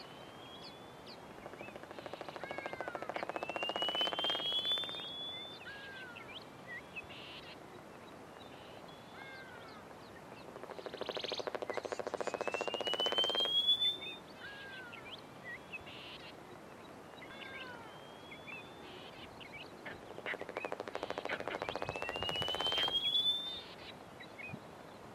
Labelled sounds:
Eastern Clapper Lark (Mirafra fasciolata)
- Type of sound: flight call
- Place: Grahamstown, Western District, Eastern Cape, South Africa
- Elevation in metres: 550
- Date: 2017-10-01 08:30
- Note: Birds heard displaying in the air and landing on termite mounds after each display in spring in the early morning on an overcast day